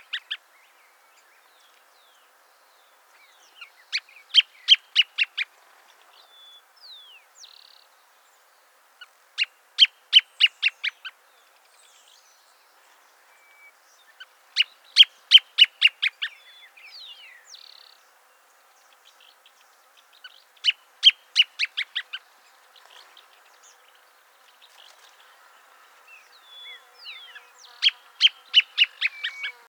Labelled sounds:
Chestnut-backed Thornbird (Phacellodomus dorsalis)
- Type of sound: song